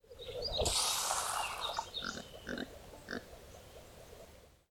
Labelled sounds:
Smew (Mergellus albellus)
- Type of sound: song, wing flutter
- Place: Malå Municipality, Västerbottens län, Sweden
- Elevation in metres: 380
- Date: 2020-05-28 06:00